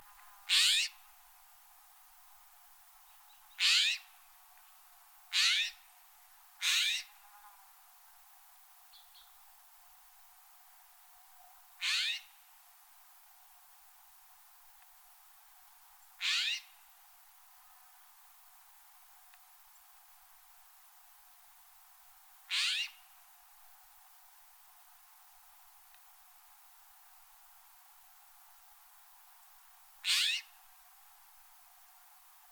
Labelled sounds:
California Scrub Jay (Aphelocoma californica)
- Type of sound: call
- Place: White Mountains, California, United States
- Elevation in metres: 2590
- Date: 2007-07-04 08:19